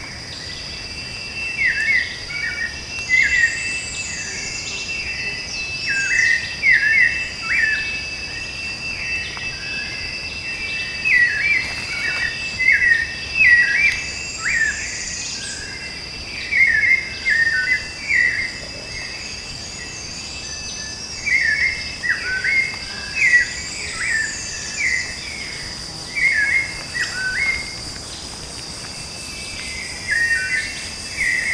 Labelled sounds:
White-necked Thrush (Turdus albicollis)
- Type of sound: song